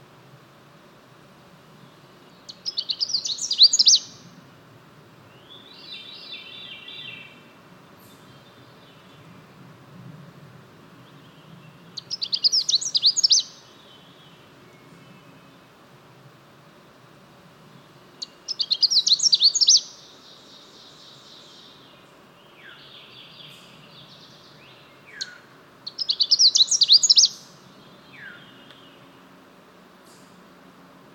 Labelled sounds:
Canada Warbler (Cardellina canadensis)
- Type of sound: song
- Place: Lancy Brook Wetlands Brookline / Mason, Hillsborough County, New Hampshire, United States
- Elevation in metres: 110
- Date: 2021-06-26 08:30